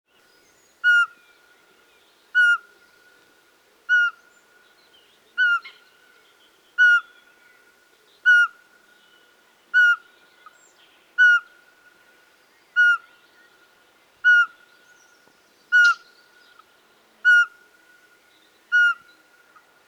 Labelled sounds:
Eurasian Pygmy Owl (Glaucidium passerinum)
- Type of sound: song
- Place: Laggaretomten, Fröstorp, Tibro, Västergötland, Sweden
- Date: 2010-05-27 21:50